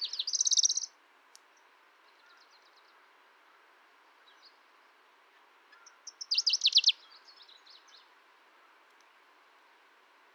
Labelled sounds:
Yellow-streaked Warbler (Phylloscopus armandii)
- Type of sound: song